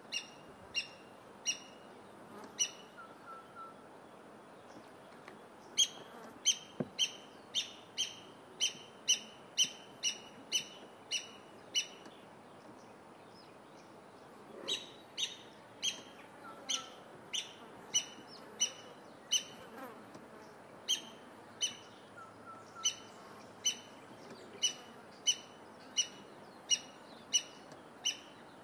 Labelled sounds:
Crowned Hornbill (Lophoceros alboterminatus)
- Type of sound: call